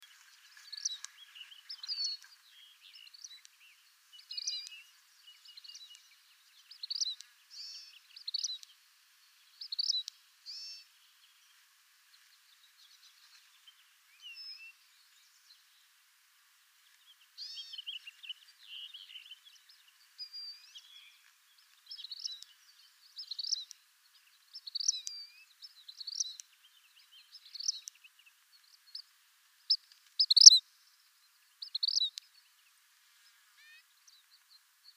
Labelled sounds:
Vermilion Flycatcher (Pyrocephalus obscurus)
- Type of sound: bill snaps, flight song
- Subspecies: flammeus
- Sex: male
- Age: adult
- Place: San Bernardino National Wildlife Refuge, Cochise County, Arizona, United States
- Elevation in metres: 1100
- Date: 2020-03-31 12:08
- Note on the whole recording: first flight song was a fragment; second and third were complete; first and second were level, the third a towering, distant out and back; a fourth during the annotation was short and nearly complete; many songs followed by bill snaps; volume varies as the bird went away and approached; first flight song ends at 0:10; second begins about 0:20 and ends by 0:34; third begins at 0:42 and ends by 1:40; the fourth is after 1:46 and very faint